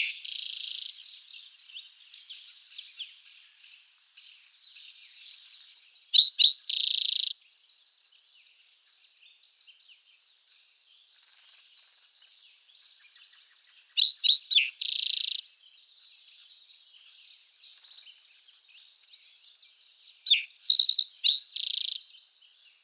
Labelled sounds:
Spotted Towhee (Pipilo maculatus)
- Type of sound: dawn song